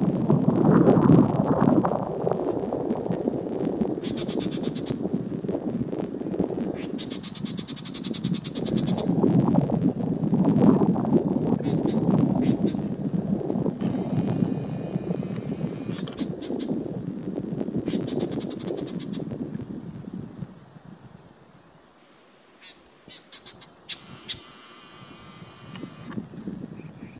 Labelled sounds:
Yemen Warbler (Curruca buryi)
- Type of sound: call